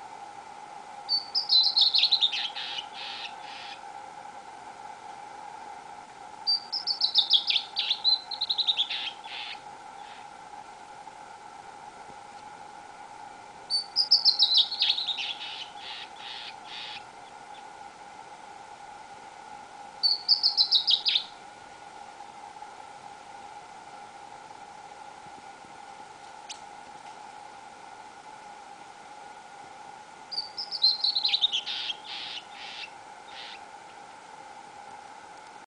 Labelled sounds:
Bertoni's Antbird (Drymophila rubricollis)
- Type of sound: song